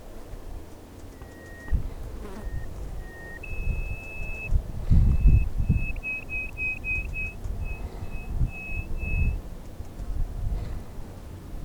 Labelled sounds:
Greater Hoopoe-Lark (Alaemon alaudipes)
- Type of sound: song
- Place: Province de Tinghir, Drâa-Tafilalet, Morocco
- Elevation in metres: 1500
- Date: 2014-03-23 11:00